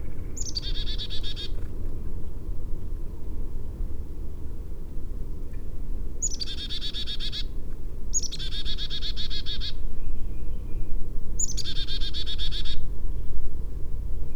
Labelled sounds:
Black-capped Chickadee (Poecile atricapillus)